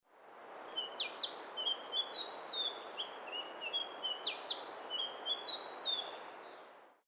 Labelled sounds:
Large-billed Gerygone (Gerygone magnirostris)
- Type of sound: song
- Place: Cape Tribulation, Queensland, Australia
- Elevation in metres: 20
- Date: 2015-08-16 06:00